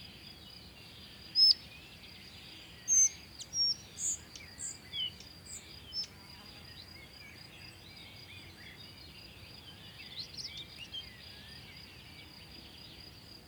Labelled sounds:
Collared Flycatcher (Ficedula albicollis)